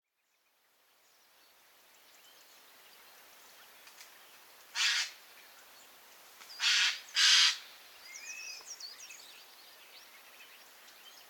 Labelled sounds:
Eurasian Jay (Garrulus glandarius)
- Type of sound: call
- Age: adult
- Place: Valle del Guadiato (near Villaviciosa de Córdoba), Córdoba, Andalucía, Spain
- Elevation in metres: 320
- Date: 2023-11-21
- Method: in the hand